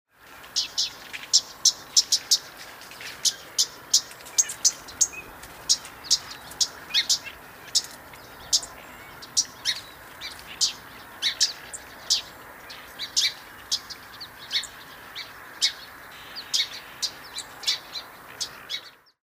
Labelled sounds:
Common Yellowthroat (Geothlypis trichas)
- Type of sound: call
- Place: Dairymart Ponds, San Diego County, California, United States
- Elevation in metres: 10
- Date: 2018-11-10 07:11